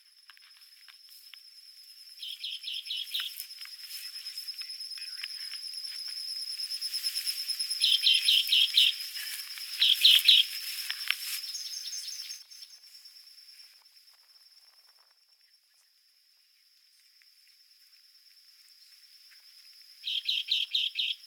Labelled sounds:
Small Ground Finch (Geospiza fuliginosa)
- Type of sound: call
- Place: Tomas de Berlanga (Santo Tomas) (near Santo Tomás), Isabela, Islas Galápagos, Ecuador
- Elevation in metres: 1000
- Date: 2023-06-20 10:00